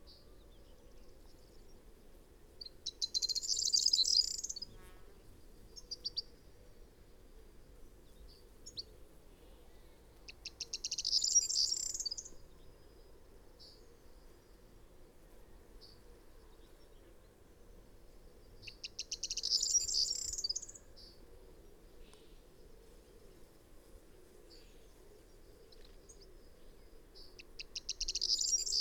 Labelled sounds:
Corn Bunting (Emberiza calandra)
- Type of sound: song
- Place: Ryedale District (near Helperthorpe), North Yorkshire, England, United Kingdom
- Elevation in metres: 90
- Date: 2016-07-19 06:09